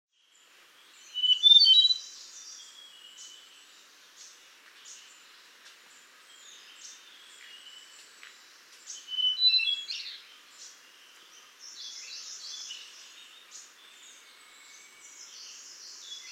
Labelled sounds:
White-tailed Robin (Myiomela leucura)
- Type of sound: song
- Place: Eagle Nest, Bompu camp area, Arrunachal Pradesh, India
- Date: 2018-04-01 10:00